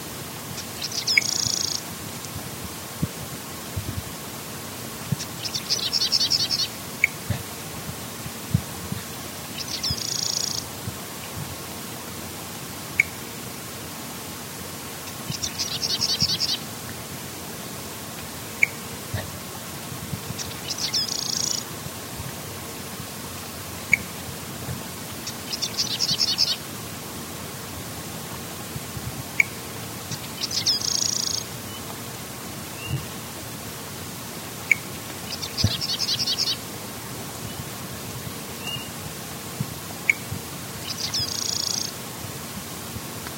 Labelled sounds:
Grass Wren (Cistothorus platensis)
- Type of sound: song